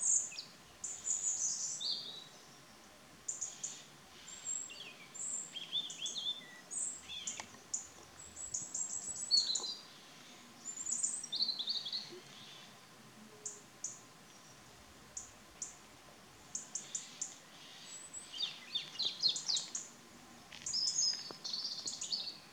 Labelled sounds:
European Robin (Erithacus rubecula)
- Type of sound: song